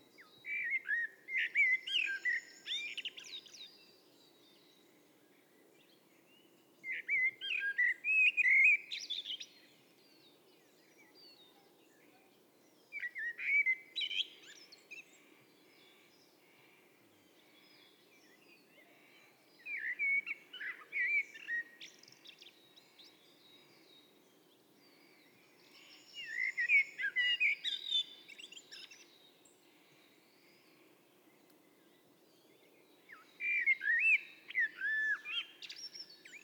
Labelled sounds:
Common Blackbird (Turdus merula)
- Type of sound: song